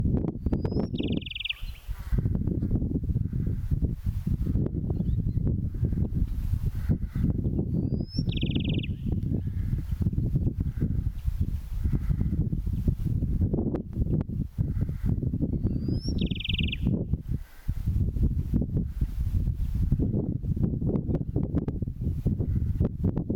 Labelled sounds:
African Rock Pipit (Anthus crenatus)
- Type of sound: song
- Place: Zeekoegat mountain, Rouville, Free State, South Africa
- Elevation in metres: 1500
- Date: 2022-04-27 09:30